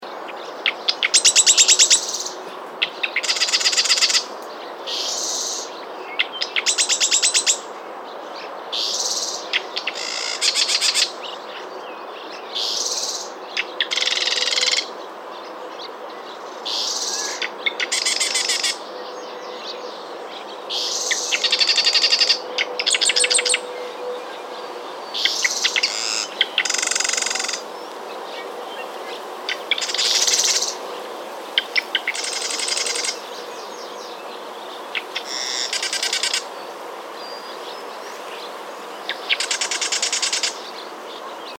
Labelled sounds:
Marsh Wren (Cistothorus palustris)
- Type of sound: song
- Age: adult
- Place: Cosumnes River Preserve, Sacramento County, California, United States
- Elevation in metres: 10
- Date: 2022-05-12 08:35